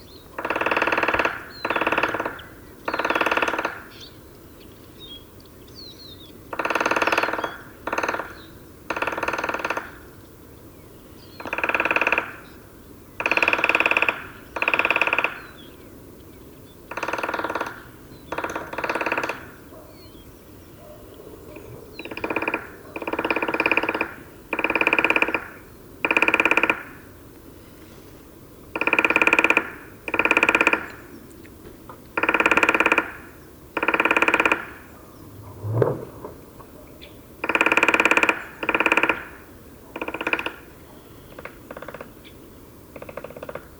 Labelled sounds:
Lesser Spotted Woodpecker (Dryobates minor)
- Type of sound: drumming